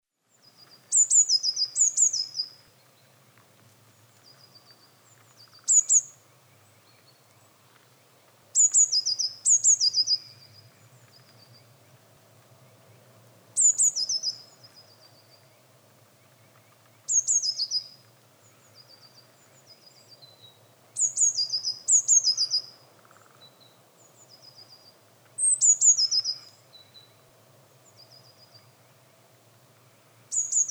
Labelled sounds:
Eurasian Blue Tit (Cyanistes caeruleus)
- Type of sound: song
- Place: Fiby Urskog, Uppland, Sweden
- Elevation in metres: 50
- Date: 2012-03-06 08:45